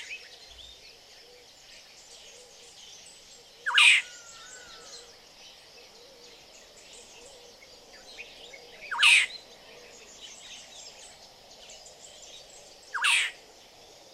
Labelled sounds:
Black-headed Gonolek (Laniarius erythrogaster)